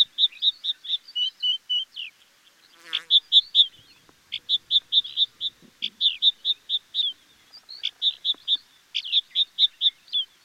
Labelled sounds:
Rosy-throated Longclaw (Macronyx ameliae)
- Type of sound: call